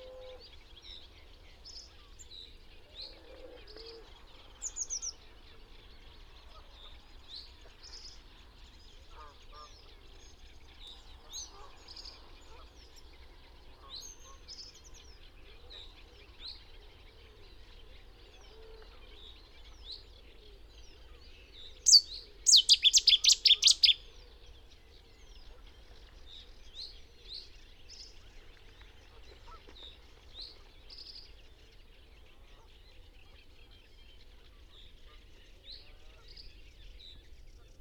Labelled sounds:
Cetti's Warbler (Cettia cetti)
- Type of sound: song